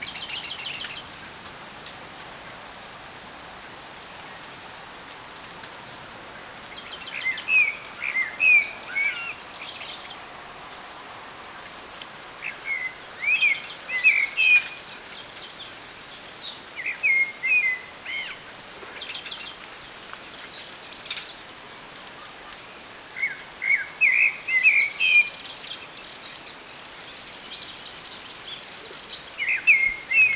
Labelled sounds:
Common Blackbird (Turdus merula)